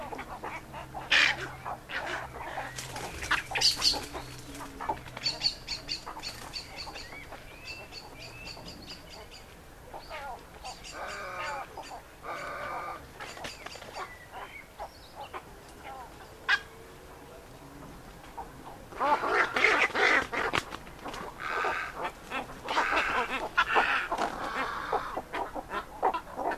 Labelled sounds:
Western Cattle Egret (Bubulcus ibis)
- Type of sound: call
- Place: La Puebla del Río, Sevilla, Andalucía, Spain
- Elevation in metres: 10
- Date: 2016-02-07 19:00